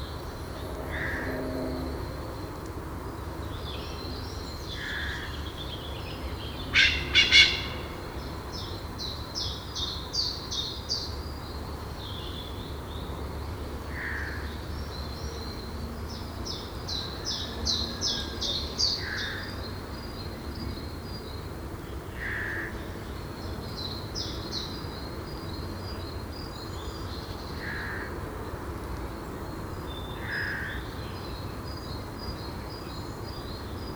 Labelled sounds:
Lady Amherst's Pheasant (Chrysolophus amherstiae)
- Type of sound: call